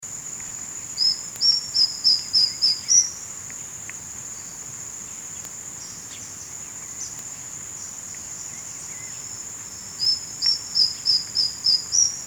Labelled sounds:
Esmeraldas Antbird (Sipia nigricauda)
- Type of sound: song
- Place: Esmeraldas: El Placer, Ecuador
- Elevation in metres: 670
- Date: 1983-10-27